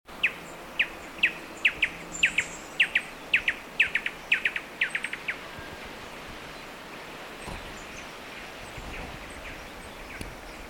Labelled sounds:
Common Bush Tanager (Chlorospingus flavopectus)
- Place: Finca Macanal, Colombia
- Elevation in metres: 2270
- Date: 2001-06-07